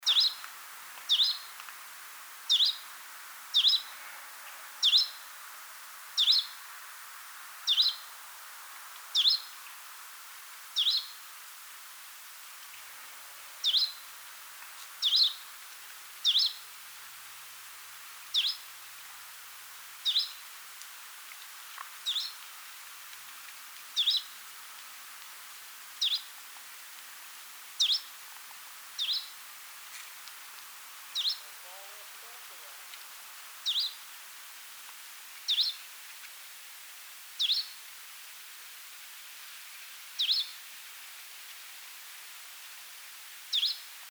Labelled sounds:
Painted Whitestart (Myioborus pictus)
- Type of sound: call
- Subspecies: pictus
- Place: Madera Canyon, Santa Cruz Co., Arizona, United States
- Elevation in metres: 1500
- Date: 2018-01-08 08:53